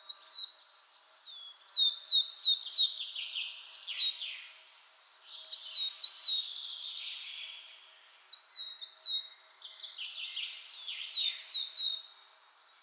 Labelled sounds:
Willow Tit (Poecile montanus)
- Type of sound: song